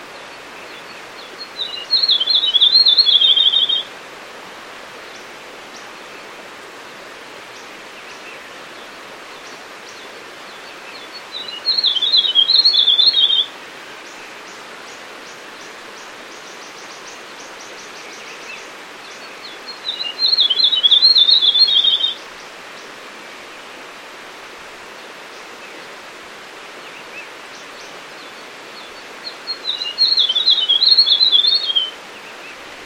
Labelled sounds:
Slaty-backed Flycatcher (Ficedula erithacus)
- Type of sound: song
- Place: Baxi Forest, Sichuan Sheng, China
- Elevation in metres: 3000
- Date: 2015-06-01 09:00